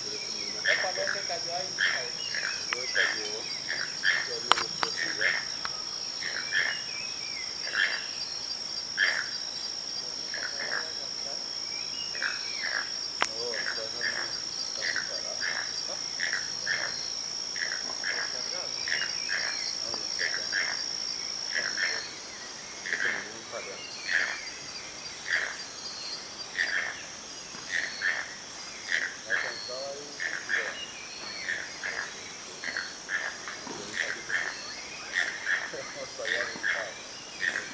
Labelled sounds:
Citron-throated Toucan (Ramphastos citreolaemus)
- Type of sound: song